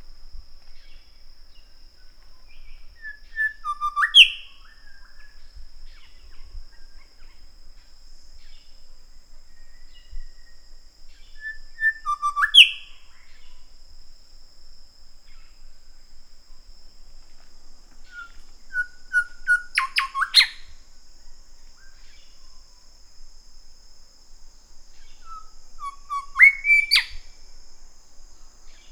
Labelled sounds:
Rufous Shrikethrush (Colluricincla rufogaster)
- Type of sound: song